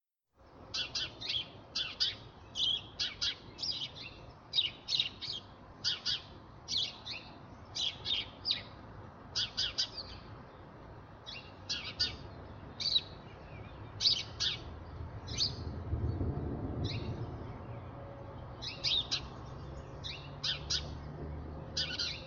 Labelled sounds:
Italian Sparrow (Passer italiae)
- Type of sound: call, song
- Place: Valdagno, Provincia di Vicenza, Veneto, Italy
- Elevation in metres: 300
- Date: 2020-03-20 07:30